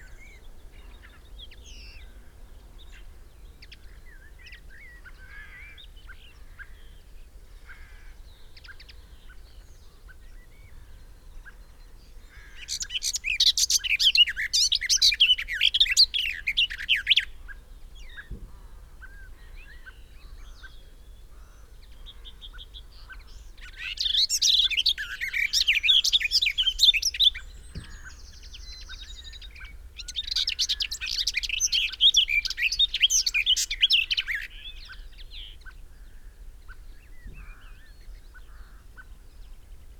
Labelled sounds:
Garden Warbler (Sylvia borin)
- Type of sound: song